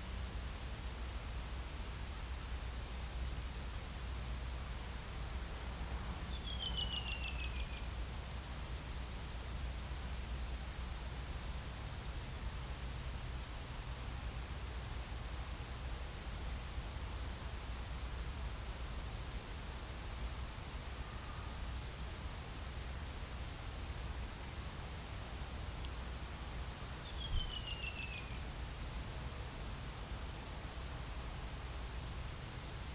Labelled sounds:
Redwing (Turdus iliacus)